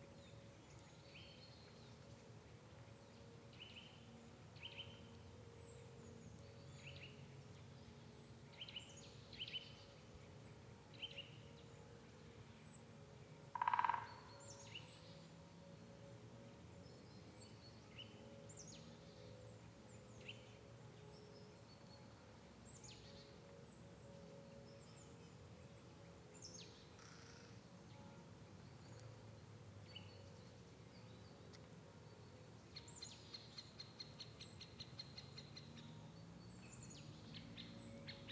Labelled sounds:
Great Spotted Woodpecker (Dendrocopos major)
- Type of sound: drumming